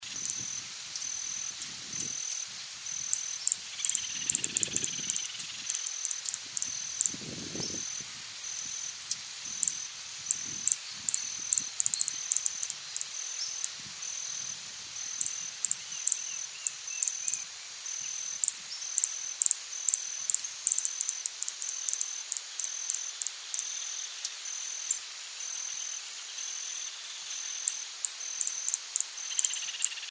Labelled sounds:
Gilded Sapphire (Hylocharis chrysura)
- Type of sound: call
- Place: Pousada Caiman, Miranda, MS, Brazil
- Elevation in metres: 120
- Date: 2006-07-03 10:00
- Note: It was mobbing a silent Glaucidium brasilanum